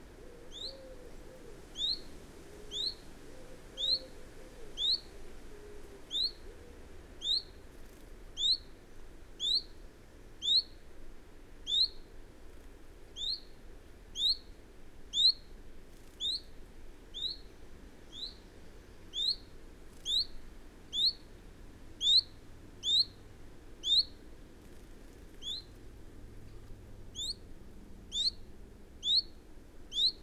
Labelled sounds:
Common Chiffchaff (Phylloscopus collybita)
- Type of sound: call